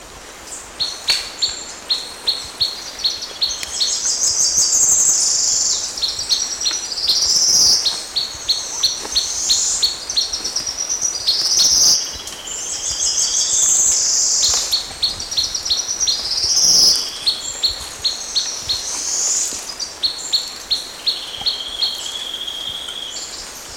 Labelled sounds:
Roraiman Warbler (Myiothlypis roraimae)
- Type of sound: call
- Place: Lower escalera, Bolivar, Venezuela
- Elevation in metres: 200
- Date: 1994-07-03
- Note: ID certainty 100%. (Archiv. tape 11 side A track 38 seq. A)